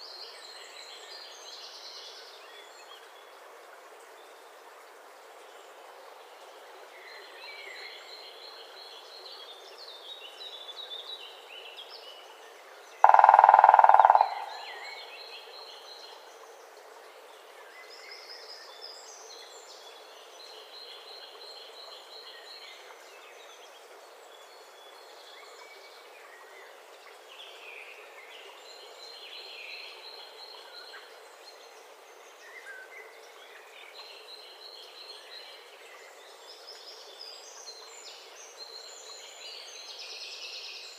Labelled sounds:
Grey-headed Woodpecker (Picus canus)